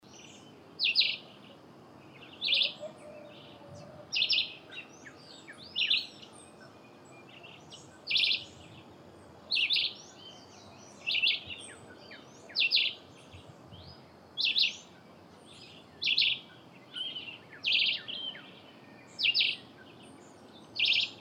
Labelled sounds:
Chivi Vireo (Vireo chivi)
- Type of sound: song
- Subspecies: chivi
- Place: Rio Preto, Itanhaém, São Paulo, Brazil
- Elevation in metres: 20
- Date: 2016-09-13 08:00